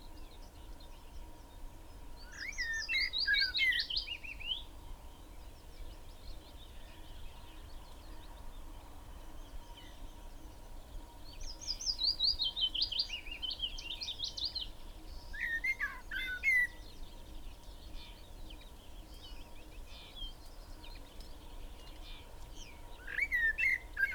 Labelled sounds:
Willow Warbler (Phylloscopus trochilus)
- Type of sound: song